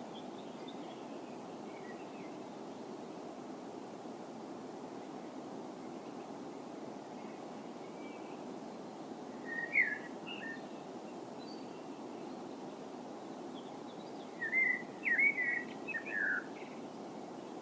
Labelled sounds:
Common Blackbird (Turdus merula)
- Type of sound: song